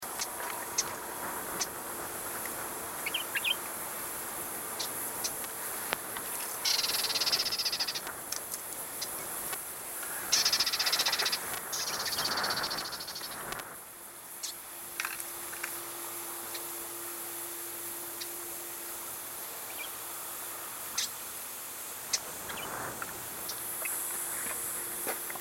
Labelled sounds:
Plain Leaf Warbler (Phylloscopus neglectus)
- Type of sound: call
- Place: Ras as Sawadi, Oman
- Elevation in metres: 30
- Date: 2015-10-20 14:50
- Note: Bird calling from small trees along the stairway up the island. Same individual as XC343449. Rattling calls at 0:07 and 0:10 belong to Menetries's Warbler (XC343451). Bright sunny day. Recorded with internal microphone of Edirol R09-HR